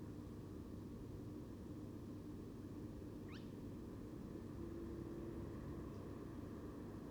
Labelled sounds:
Spotted Crake (Porzana porzana)
- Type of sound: nocturnal flight call
- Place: Leno, Provincia di Brescia, Lombardia, Italy
- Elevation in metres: 70
- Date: 2023-09-03 02:00